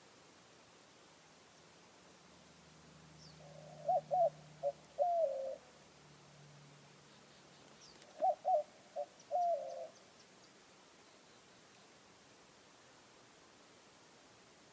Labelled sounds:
White-winged Dove (Zenaida asiatica)
- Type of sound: song